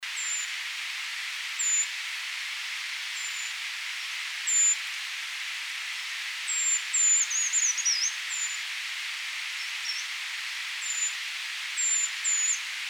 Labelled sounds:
Hodgson's Treecreeper (Certhia hodgsoni)
- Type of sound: call, song
- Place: Below Long Lake, Jiuzhaigou National Park, Sichuan, China
- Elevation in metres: 3000
- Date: 2014-06-11 10:01
- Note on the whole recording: A pair of birds close to a nest